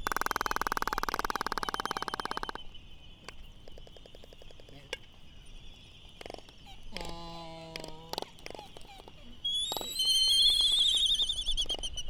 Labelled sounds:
Laysan Albatross (Phoebastria immutabilis)
- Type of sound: call